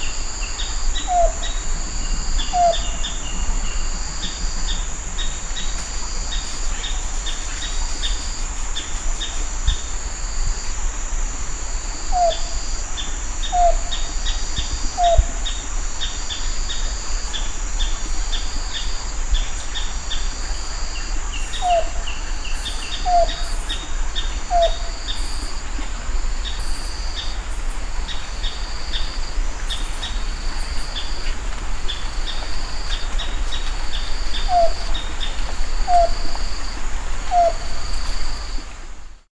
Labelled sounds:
Amazonian Antpitta (Hylopezus berlepschi)
- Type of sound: Song